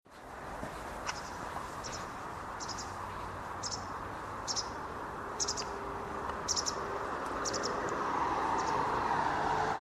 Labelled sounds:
White Wagtail (Motacilla alba)
- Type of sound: flight call
- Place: Imediações do Quartel Militar de Braga (near Braga), Braga, Portugal
- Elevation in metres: 190
- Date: 2020-02-03 09:42